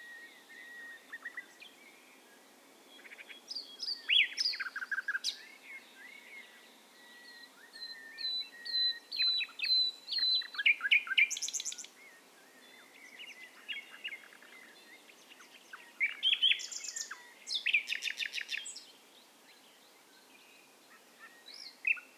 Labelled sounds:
Common Nightingale (Luscinia megarhynchos)
- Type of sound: song